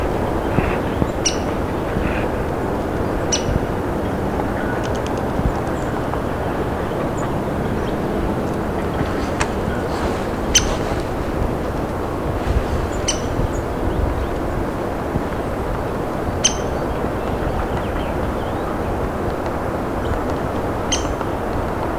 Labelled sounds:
Downy Woodpecker (Dryobates pubescens)
- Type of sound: call
- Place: United States Michigan, Metro Beach Metropark, United States
- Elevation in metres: 175
- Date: 2007-02-21